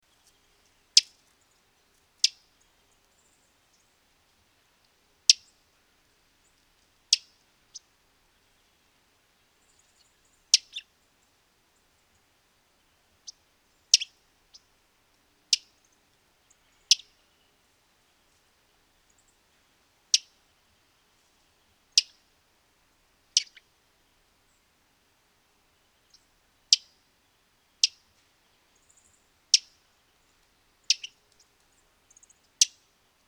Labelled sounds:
Slate-colored Fox Sparrow (Passerella schistacea)
- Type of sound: call
- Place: Sweat Creek, Okanogan Co., Washington, United States
- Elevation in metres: 1000
- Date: 2012-09-23 11:10